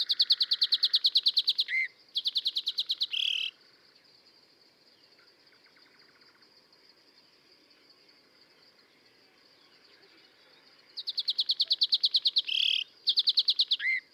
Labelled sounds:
Littoral Rock Thrush (Monticola imerina)
- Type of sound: song